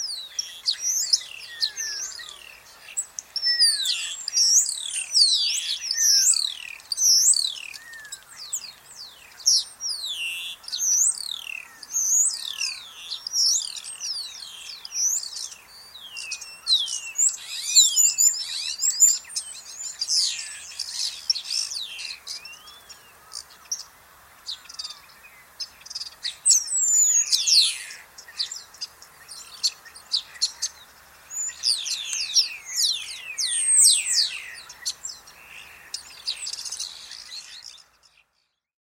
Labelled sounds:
Spotless Starling (Sturnus unicolor)